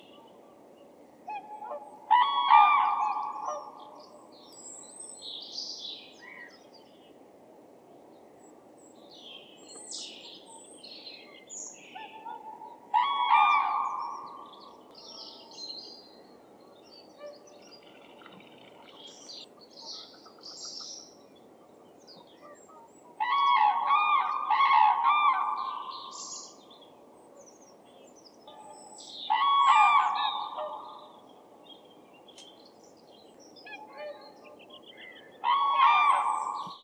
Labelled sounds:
Common Crane (Grus grus)
- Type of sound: call
- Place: Yttertavle, Umeå, Västerbottens län, Sweden
- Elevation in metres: 10
- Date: 2017-05-04 07:30